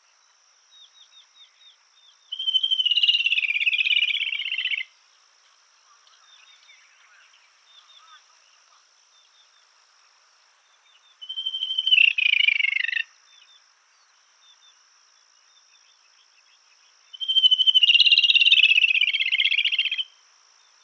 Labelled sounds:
Rufous-tailed Robin (Larvivora sibilans)
- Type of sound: subsong